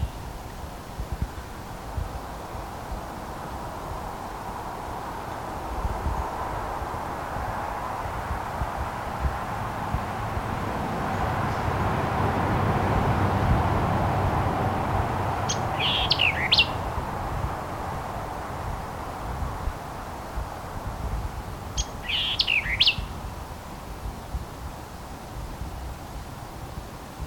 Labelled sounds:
White-eyed Vireo (Vireo griseus)
- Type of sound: song